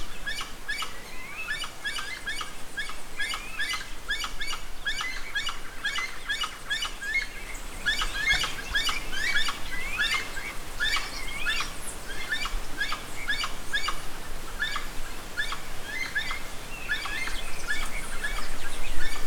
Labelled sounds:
Grey-headed Chachalaca (Ortalis cinereiceps)
- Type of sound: song